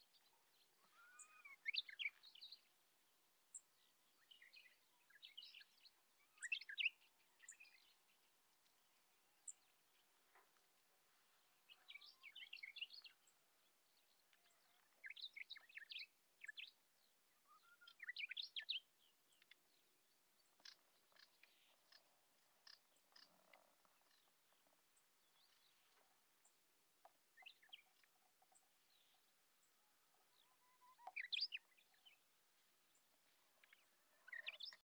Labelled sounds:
Manchurian Bush Warbler (Horornis canturians)
- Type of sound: song